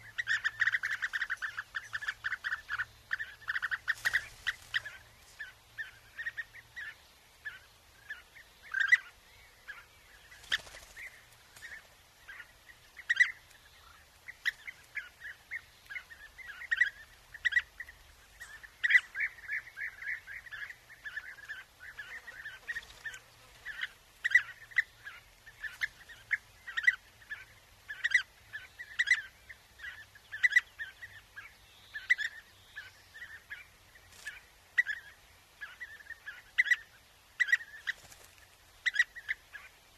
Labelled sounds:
European Bee-eater (Merops apiaster)